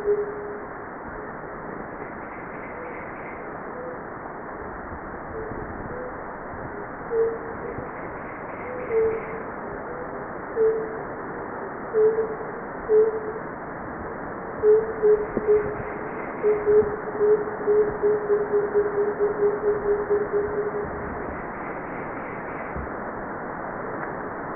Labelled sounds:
Tambourine Dove (Turtur tympanistria)
- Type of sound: song